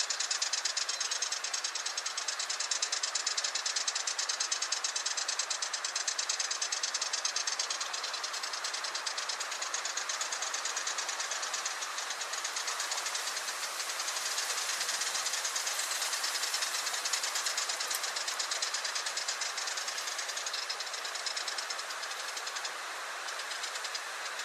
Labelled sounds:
Sardinian Warbler (Curruca melanocephala)
- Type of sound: alarm call